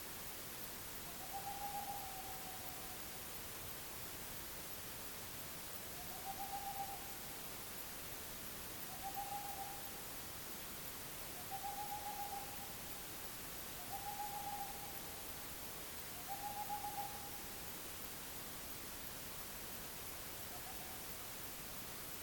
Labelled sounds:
Boreal Owl (Aegolius funereus)
- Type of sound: call, flight call, song
- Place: Nanchez, Jura, Bourgogne-Franche-Comté, France
- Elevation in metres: 1000
- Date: 2021-03-25 23:00